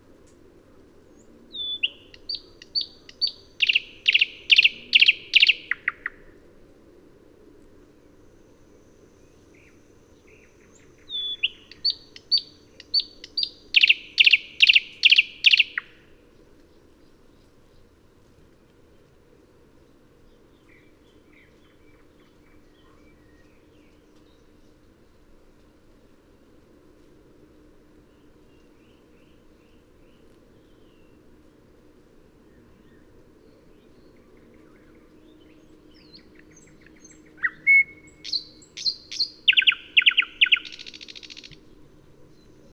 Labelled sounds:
Thrush Nightingale (Luscinia luscinia)
- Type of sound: song